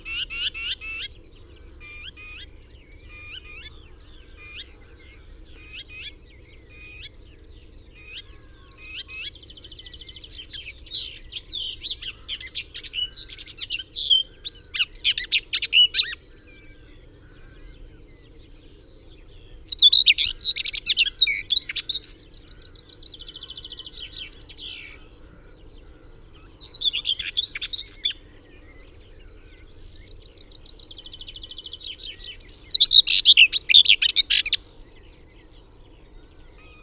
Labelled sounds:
Common Whitethroat (Curruca communis)
- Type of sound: call